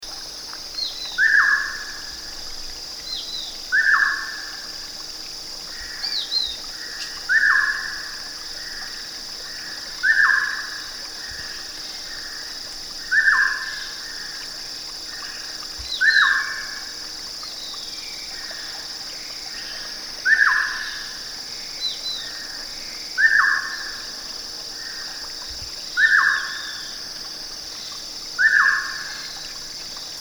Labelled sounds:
Grey-sided Scimitar Babbler (Erythrogenys swinhoei)
- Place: Huang Sha, (near He Cun, Wuyuan) Jiangxi, China
- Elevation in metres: 190
- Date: 2010-10-03 09:00
- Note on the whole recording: This is Grey-sided Scimitar Babbler Pomatorhinus swinhoei ... Formerly considered a subspecies of Pomatorhinus erythrocnemis and sometimes Pomatorhinus erythrogenys